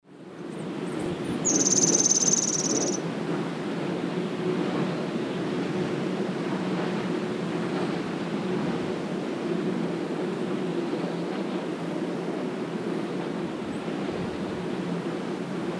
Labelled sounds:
White-sided Flowerpiercer (Diglossa albilatera)
- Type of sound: song
- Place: Central Eólica Villonaco, Loja, Ecuador
- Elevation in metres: 2600
- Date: 2015-06-27 07:00